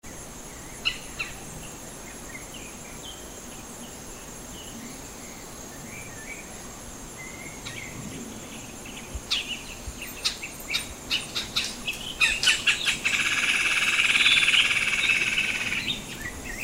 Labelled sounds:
Red-bellied Woodpecker (Melanerpes carolinus)
- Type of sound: call
- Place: Knoxville, Tennessee, United States
- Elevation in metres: 300
- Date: 2010-09-30
- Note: Same bird as XC62793, flew across to it's favorite perch then dropped and flew towards me calling like this upon landing which is often the case when they land, just have to time it right